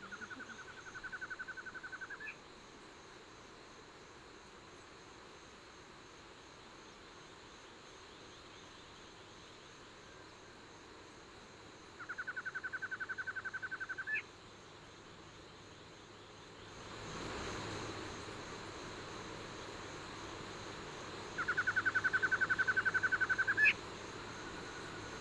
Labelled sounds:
Black-crowned Antshrike (Thamnophilus atrinucha)
- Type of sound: song